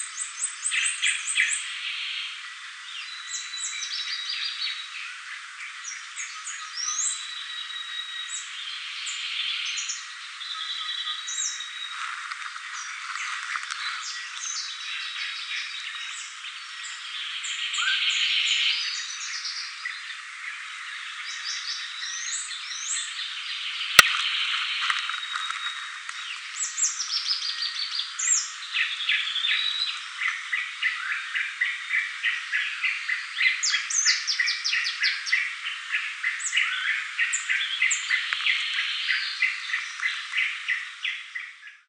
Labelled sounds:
Thick-billed Seedeater (Crithagra burtoni)
- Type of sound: song